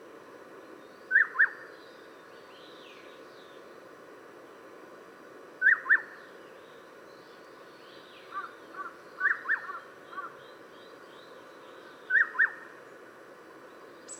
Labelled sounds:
Black-necklaced Scimitar Babbler (Erythrogenys erythrocnemis)
- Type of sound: song
- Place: Zhongzhiguan Trail, Taiwan
- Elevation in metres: 2300
- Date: 2021-03-19 12:00